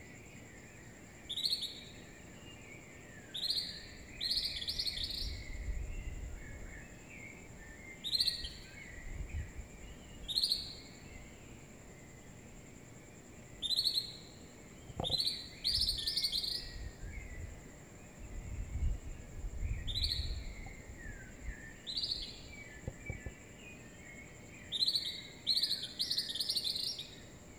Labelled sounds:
Tropical Kingbird (Tyrannus melancholicus)
- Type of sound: song
- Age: adult
- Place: Coatzacoalcos, Coatzacoalcos Municipality, Veracruz, Mexico
- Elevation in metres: 20
- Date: 2022-04-26 15:00
- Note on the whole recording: Singing recorded whe the bird was on the top a house inside the city